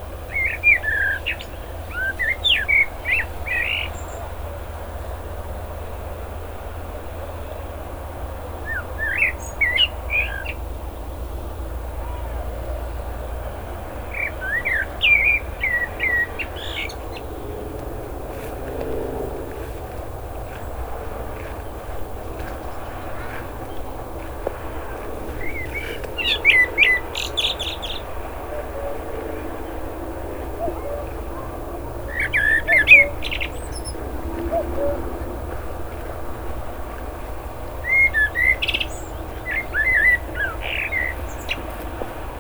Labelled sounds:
Common Blackbird (Turdus merula)
- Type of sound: song